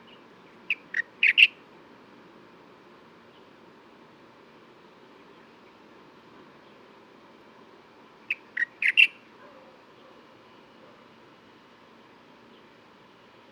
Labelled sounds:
Light-vented Bulbul (Pycnonotus sinensis)
- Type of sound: song
- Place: Nuannuan, Taiwan
- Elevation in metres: 280
- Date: 2020-01-03 07:30